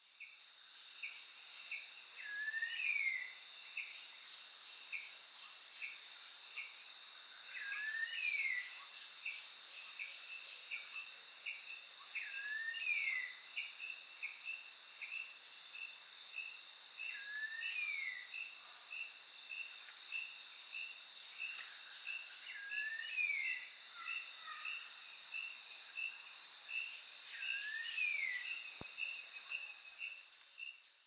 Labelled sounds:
Honeyguide Greenbul (Baeopogon indicator)
- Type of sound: song
- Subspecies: indicator
- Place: Forêt d'Ebogo, Nyong-et-So, Cameroon
- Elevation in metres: 650
- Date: 2015-10-18 13:00